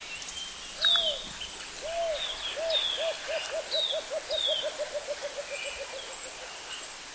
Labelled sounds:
Rose-crowned Fruit Dove (Ptilinopus regina)
- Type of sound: song
- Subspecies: roseipileum
- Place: Leti Moa Lakor, Maluku Barat Daya, Maluku, Indonesia
- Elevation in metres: 90
- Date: 2014-10-14 16:30